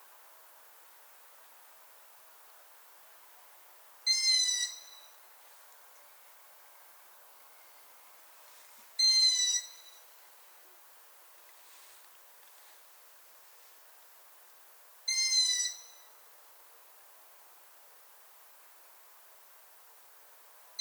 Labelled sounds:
Long-eared Owl (Asio otus)
- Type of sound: begging call